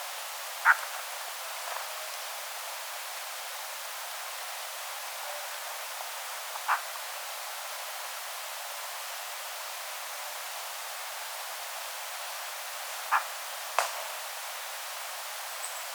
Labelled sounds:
Olive-flanked Ground Robin (Cossypha anomala)